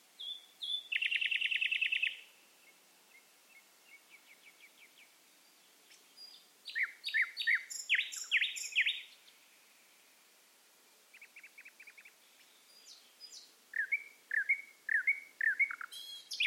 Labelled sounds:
Common Nightingale (Luscinia megarhynchos)
- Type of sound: song